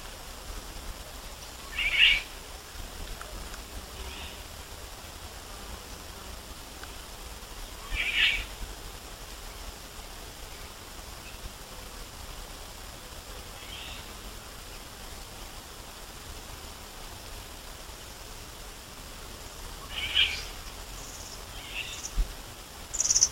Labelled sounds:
Eurasian Golden Oriole (Oriolus oriolus)